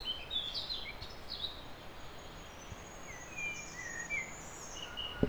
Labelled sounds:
Goldcrest (Regulus regulus)
- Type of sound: call
- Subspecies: inermis
- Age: adult
- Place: Capela de Nossa Senhora das Flores, Lajes das Flores, Azores, Portugal
- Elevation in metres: 600
- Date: 2023-05-29 13:13